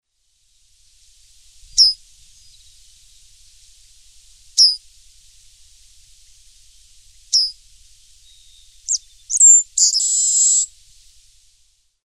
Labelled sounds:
White-browed Blackbird (Leistes superciliaris)
- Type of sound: song
- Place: Establecimiento Susarelli, Santa Fe, Argentina
- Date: 2007-01-08